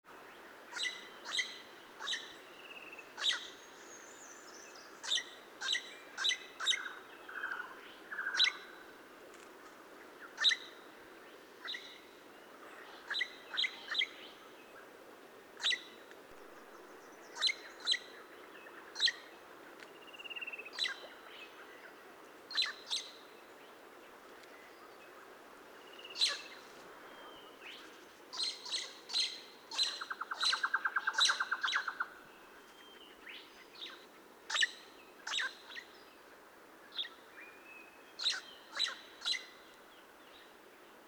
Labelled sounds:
Green Rosella (Platycercus caledonicus)
- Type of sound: call
- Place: Derwent Bridge, Walls of Jerusalem NP Tas, Australia
- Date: 2012-01-05 06:45